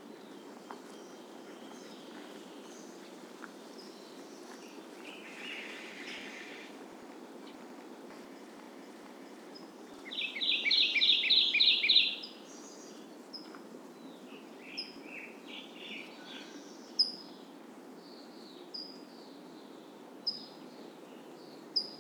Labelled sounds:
Kentucky Warbler (Geothlypis formosa)
- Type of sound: song